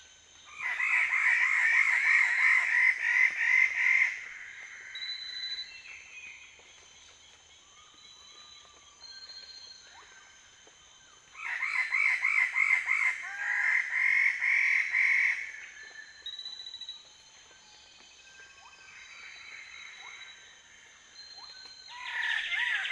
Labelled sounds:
Standardwing (Semioptera wallacii)
- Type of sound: song